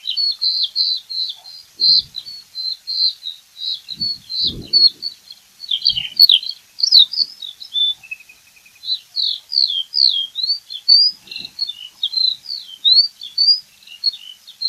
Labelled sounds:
Eurasian Skylark (Alauda arvensis)
- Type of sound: song